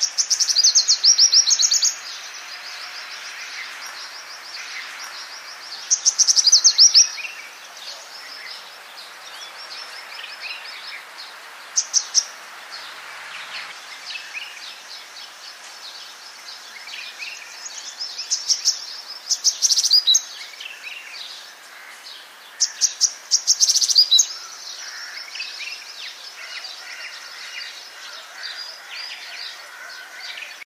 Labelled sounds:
Purple Sunbird (Cinnyris asiaticus)
- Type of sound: song